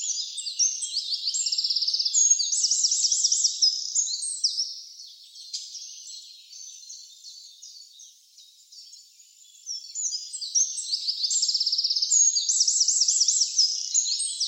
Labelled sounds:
Eurasian Wren (Troglodytes troglodytes)
- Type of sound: song